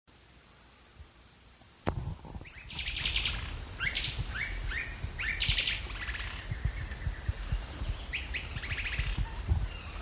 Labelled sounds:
Brown-rumped Foliage-gleaner (Automolus melanopezus)
- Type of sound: song
- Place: Heath River Wildlife Center, Rio Heath, La Paz, Bolivia
- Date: 2005-05-26 16:00